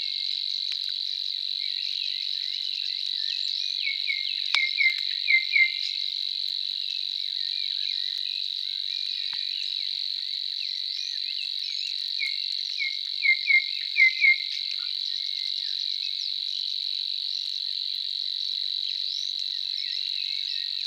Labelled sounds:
Savi's Warbler (Locustella luscinioides)
- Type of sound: song